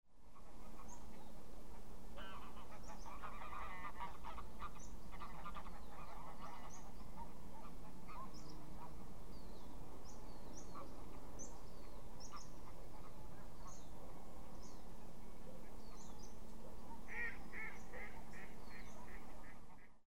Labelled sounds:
Meadow Pipit (Anthus pratensis)
- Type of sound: call
- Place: Akcja Siemianowka Bird Ringing Station (near Siemianowka), Podlaskie Voivodeship, Poland
- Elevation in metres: 150
- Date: 2020-10-23 06:00